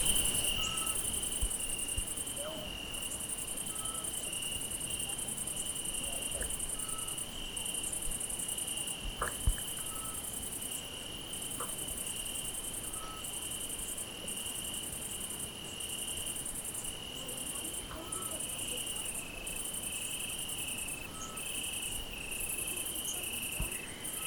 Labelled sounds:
Eurasian Scops Owl (Otus scops)
- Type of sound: song
- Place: Trpejca, Macedonia
- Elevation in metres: 950
- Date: 2017-06-16 20:30
- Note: Were 2 birds. The second bird: XC388996